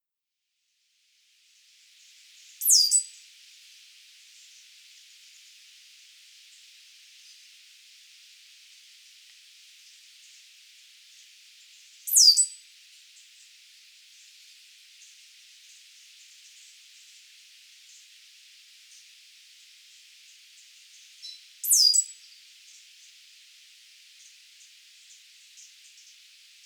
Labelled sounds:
Stitchbird (Notiomystis cincta)
- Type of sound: song
- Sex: male
- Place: Sanctuary Mountain (near Pukeatua), Waipa District, Waikato, New Zealand
- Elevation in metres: 300
- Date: 2018-09-13 11:00
- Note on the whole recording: Male call in response to playback. Please don't use playback for this species at any site! This bird was recorded during an annual survey for the species where standardised playback is used to locate territorial males. General location given, the bird was recorded in non-public area on east side of the mountain